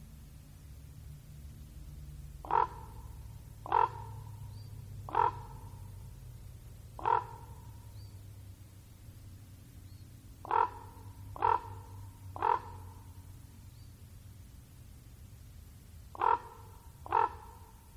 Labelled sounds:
Northern Raven (Corvus corax)
- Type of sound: call